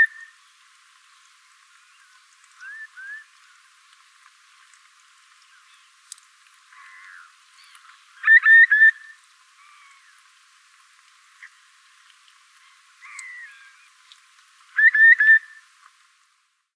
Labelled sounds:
Eurasian Curlew (Numenius arquata)